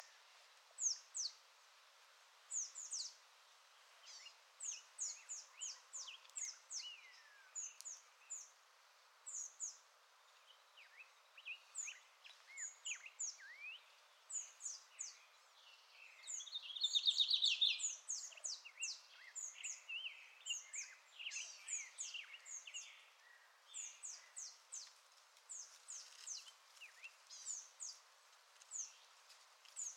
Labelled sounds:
Painted Whitestart (Myioborus pictus)
- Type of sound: begging call, song
- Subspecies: pictus
- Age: adult, nestling
- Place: San Simon, Cochise County, Arizona, United States
- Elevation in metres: 1500
- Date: 2020-06-13 12:00